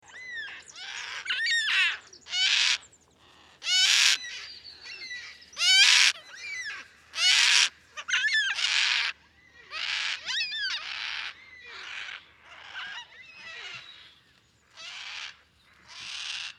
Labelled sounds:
Yellow-tailed Black Cockatoo (Zanda funerea)
- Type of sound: call, flight call
- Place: Bakers Beach, Tasmania, Australia
- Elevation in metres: 10
- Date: 2020-06-29 11:00
- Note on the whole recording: Initially had my mic pointed above as 4 birds flew past. They perched a tree further away and were joined by 2 others. Then the 6 flew together, and in the recording another 2 flew in from behind me and followed them